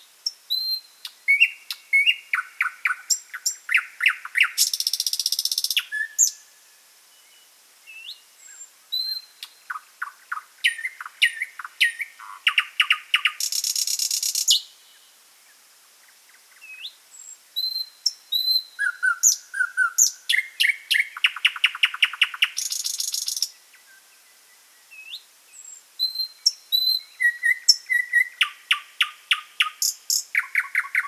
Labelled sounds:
Thrush Nightingale (Luscinia luscinia)
- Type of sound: song